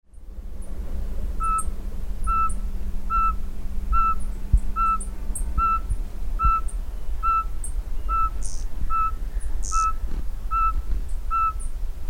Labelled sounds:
Yungas Pygmy Owl (Glaucidium bolivianum)
- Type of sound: Call?
- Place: Pacoyan Property, Carpish Mountains, Peru
- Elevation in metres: 2850
- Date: 2009-10-22 17:25
- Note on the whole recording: After human imitation. Distant traffic noise